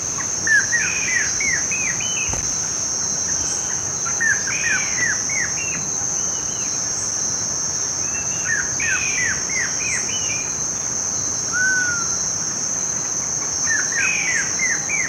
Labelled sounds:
Riparian Antbird (Cercomacroides fuscicauda)